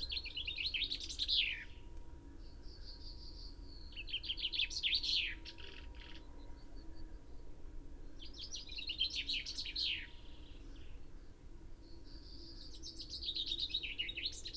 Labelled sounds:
Common Chaffinch (Fringilla coelebs)